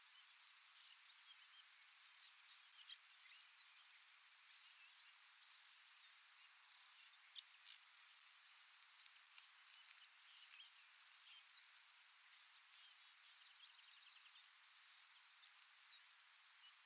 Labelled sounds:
Bell's Sparrow (Artemisiospiza belli)
- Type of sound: call